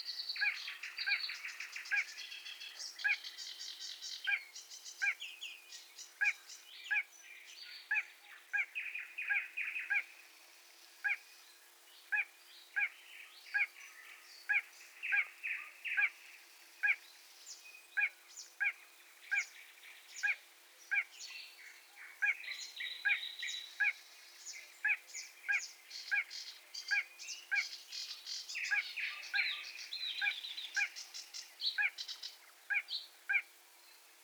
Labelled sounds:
Little Crake (Zapornia parva)
- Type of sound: song